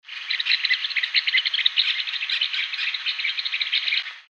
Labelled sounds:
Greater Wagtail-Tyrant (Stigmatura budytoides)
- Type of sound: song
- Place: RP Chancani, Cordoba, Argentina
- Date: 2001-08-17